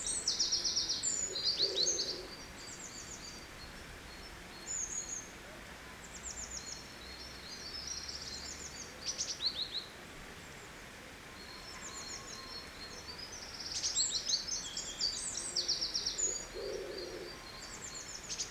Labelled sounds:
Common Wood Pigeon (Columba palumbus)
- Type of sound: song